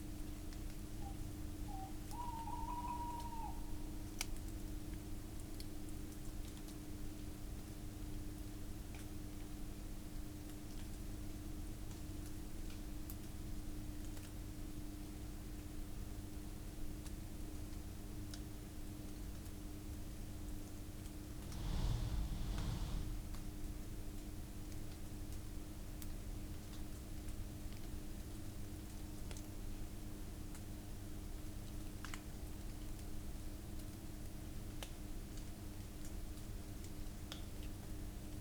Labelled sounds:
Tawny Owl (Strix aluco)
- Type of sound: call